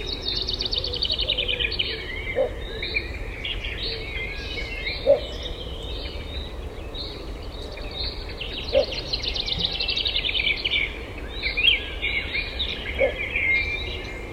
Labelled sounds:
Little Bittern (Ixobrychus minutus)
- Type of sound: song